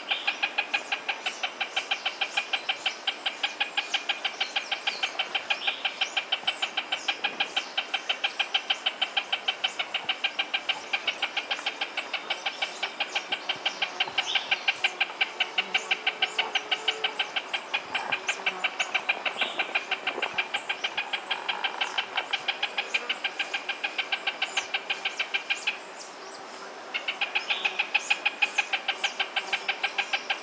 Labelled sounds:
Pinto's Spinetail (Synallaxis infuscata)
- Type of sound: aggressive call